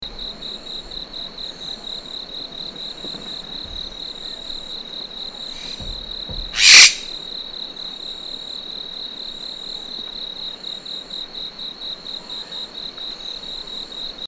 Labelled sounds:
Lidth's Jay (Garrulus lidthi)
- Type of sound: call
- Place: Yuwandake area, Amami Island, Japan
- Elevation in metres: 550
- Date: 2013-06-16 05:01